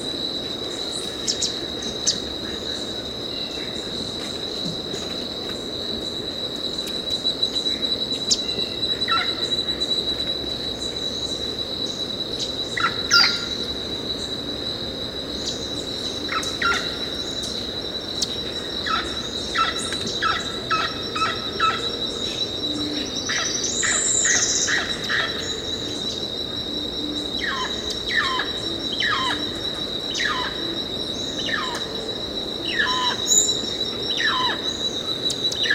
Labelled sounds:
Southern Mealy Amazon (Amazona farinosa)
- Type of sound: call